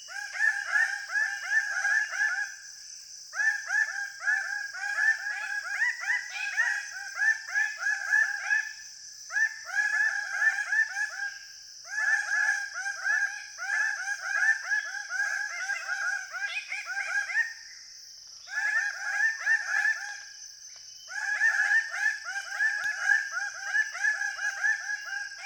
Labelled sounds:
Red Bird-of-paradise (Paradisaea rubra)
- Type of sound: song